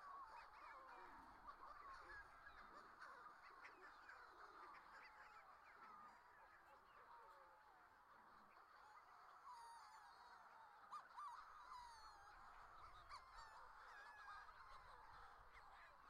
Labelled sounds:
Manx Shearwater (Puffinus puffinus)